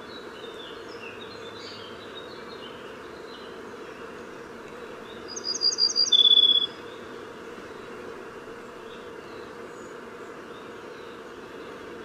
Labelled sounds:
Ortolan Bunting (Emberiza hortulana)
- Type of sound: song